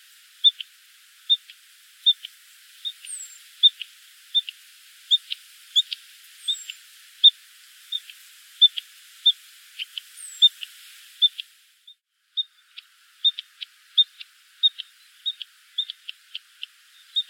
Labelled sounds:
Bluethroat (Luscinia svecica)
- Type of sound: alarm call